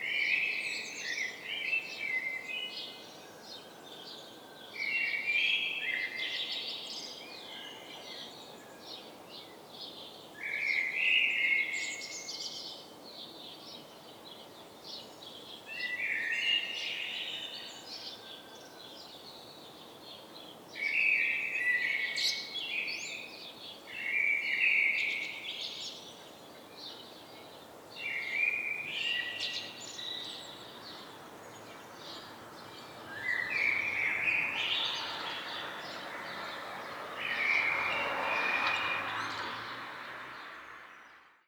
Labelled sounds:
Common Blackbird (Turdus merula)
- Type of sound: song